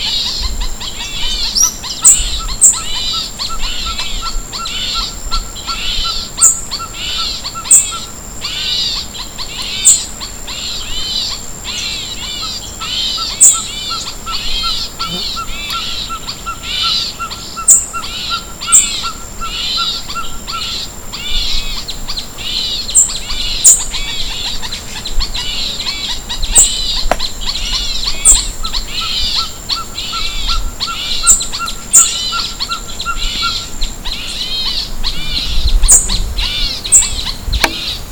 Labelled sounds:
Ferruginous Pygmy Owl (Glaucidium brasilianum)
- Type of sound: song